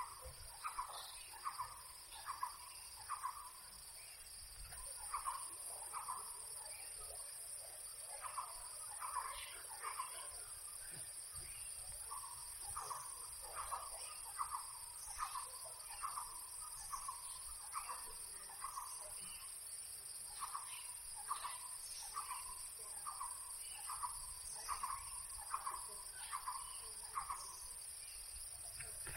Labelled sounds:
Moustached Barbet (Psilopogon incognitus)
- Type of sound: call